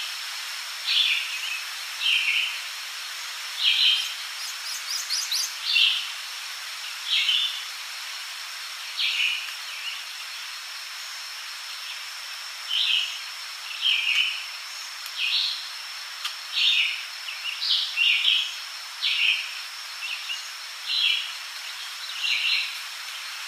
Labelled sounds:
Prothonotary Warbler (Protonotaria citrea)